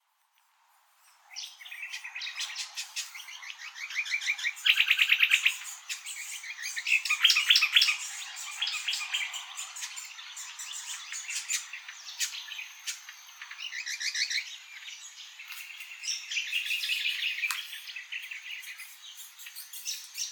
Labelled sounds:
Brown Honeyeater (Lichmera indistincta)
- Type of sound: song
- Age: adult
- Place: Cattana Wetlands (near Smithfield), Cairns Regional, Queensland, Australia
- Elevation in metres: 0
- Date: 2021-10-10 10:10
- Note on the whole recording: High Pass Filter 300 hrtz Normalize -3db